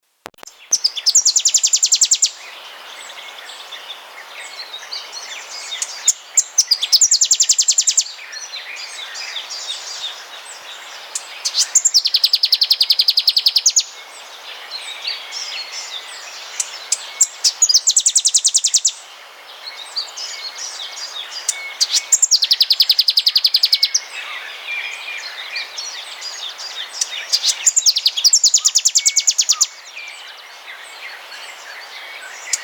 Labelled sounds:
Variable Sunbird (Cinnyris venustus)
- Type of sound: song
- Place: Spring Valley, Nairobi, Kenya
- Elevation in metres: 1700
- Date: 1998-09-30 07:15